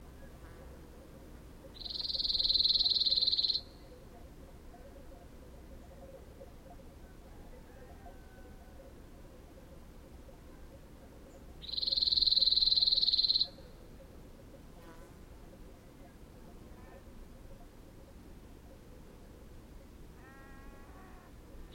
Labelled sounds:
Cirl Bunting (Emberiza cirlus)
- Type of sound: song
- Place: Trojak, Albania
- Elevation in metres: 900
- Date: 2010-07-21 07:28